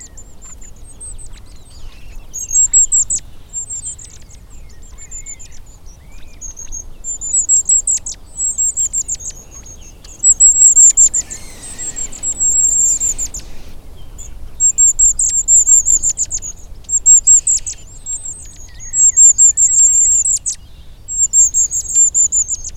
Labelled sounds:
Long-tailed Tit (Aegithalos caudatus)